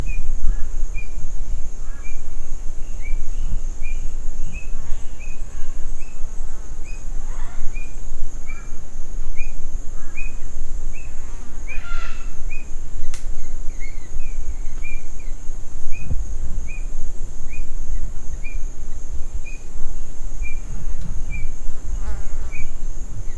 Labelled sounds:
Tagula Honeyeater (Microptilotis vicina)
- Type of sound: begging call
- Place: track from Oraida to Ba, Sudest, Milne Bay Province, Papua New Guinea
- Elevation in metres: 30
- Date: 2019-10-09 09:00
- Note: Single fledgling with single adult in undergrowth beside track from Oraida to Ba. Disturbed coastal forest